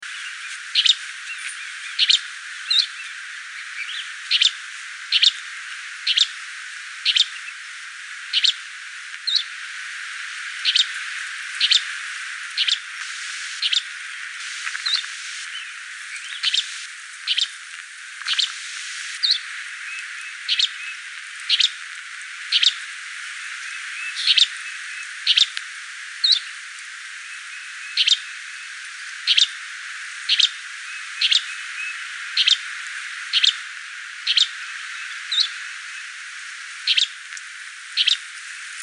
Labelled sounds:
American Grey Flycatcher (Empidonax wrightii)
- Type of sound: song
- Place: Lawrence Wood Picnic Area, Davis Mountains, Jeff Davis, Texas, United States
- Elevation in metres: 1800
- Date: 2018-05-02 06:44